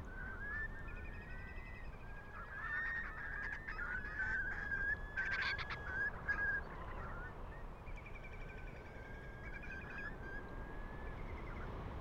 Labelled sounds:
Eurasian Whimbrel (Numenius phaeopus)
- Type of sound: call